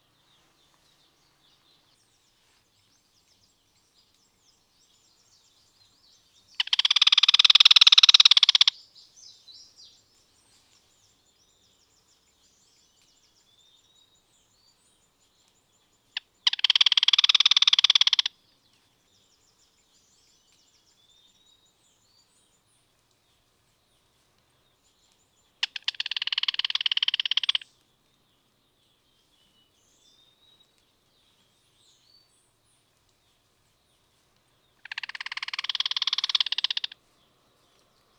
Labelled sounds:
Peruvian Treehunter (Thripadectes scrutator)
- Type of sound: song